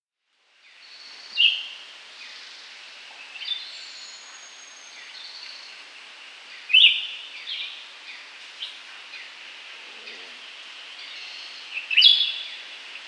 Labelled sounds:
Blue-winged Leafbird (Chloropsis moluccensis)
- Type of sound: call
- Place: near Pha Kluay Mai Campground, Khao Yai National Park, Nakhon Ratchasima, Thailand
- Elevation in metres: 700
- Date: 2016-04-26 07:30